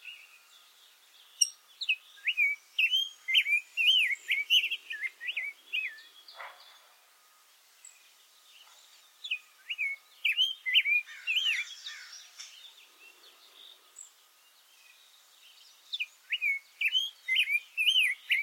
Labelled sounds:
Rose-breasted Grosbeak (Pheucticus ludovicianus)